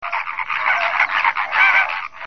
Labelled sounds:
Greater Flamingo (Phoenicopterus roseus)
- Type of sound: Communication
- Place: Mayani Lake, Satara, Maharashtra, India
- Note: Flock communicates through this call. Calls rises and fighting among them also rises from March onward